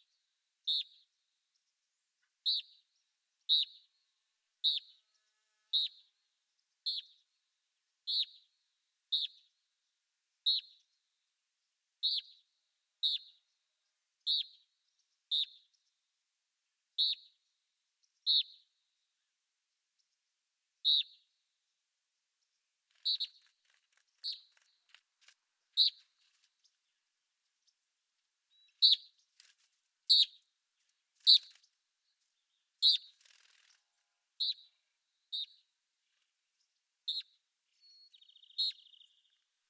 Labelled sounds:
Canyon Wren (Catherpes mexicanus)
- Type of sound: call